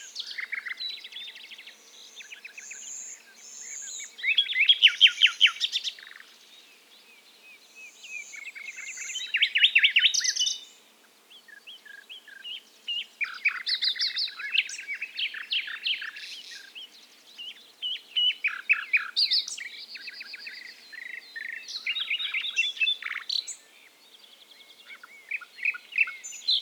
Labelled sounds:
Common Nightingale (Luscinia megarhynchos)
- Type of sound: song